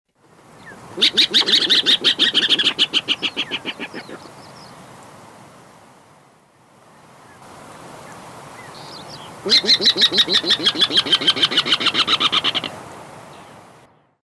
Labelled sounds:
Ecuadorian Rail (Rallus aequatorialis)
- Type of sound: song
- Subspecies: aequatorialis
- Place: Cotopaxi: Hacienda Yanahurco, Ecuador
- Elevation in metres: 3600